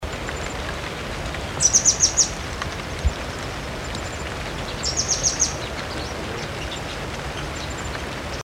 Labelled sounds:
Crimson-rumped Myzomela (Myzomela eichhorni)
- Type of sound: call
- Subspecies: eichhorni
- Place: 2 km N Gizo, Ghizo, Western Province, Solomon Islands
- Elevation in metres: 43
- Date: 2006-12-18 16:45
- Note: Tape ref. A 456